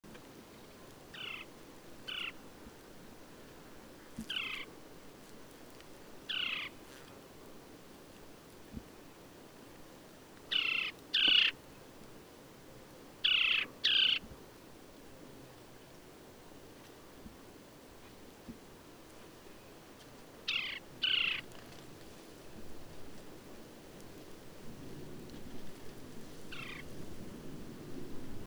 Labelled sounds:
Grass Wren (Cistothorus platensis)
- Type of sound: alarm call
- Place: Santa Barbara, Sector San Martin, PN Yanachaga-Chemillen, Pasco, Peru
- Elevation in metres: 3450
- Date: 2010-08-18 12:02